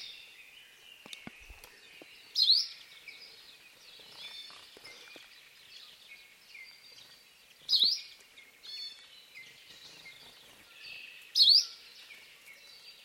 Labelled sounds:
Hawaii Akepa (Loxops coccineus)
- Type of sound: call